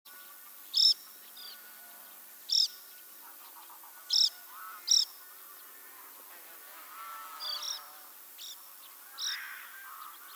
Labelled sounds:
Sand Martin (Riparia riparia)
- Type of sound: alarm call, flight call
- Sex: female, male
- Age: adult
- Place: Kiesgrube Thaining N, Landsberg am Lech, Oberbayern, Bayern, Germany
- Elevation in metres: 700
- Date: 2020-08-09 10:19
- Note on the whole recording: Sand Martins, flying, hunting and probably feeding their nestlings call alarm calls for a long time, reason unknown (not me)